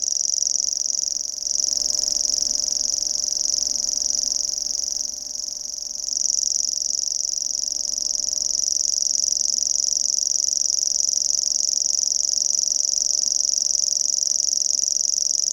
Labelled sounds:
Common Grasshopper Warbler (Locustella naevia)
- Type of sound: song